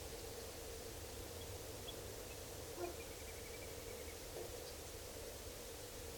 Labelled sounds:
Little Grebe (Tachybaptus ruficollis)
- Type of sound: call
- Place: la Ville Allio Plourhan, Côtes-d'Armor, Bretagne, France
- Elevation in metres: 80
- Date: 2022-04-25 00:00